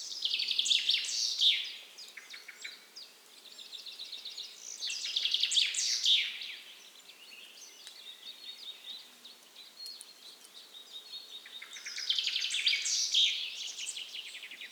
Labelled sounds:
Common Chaffinch (Fringilla coelebs)
- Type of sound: song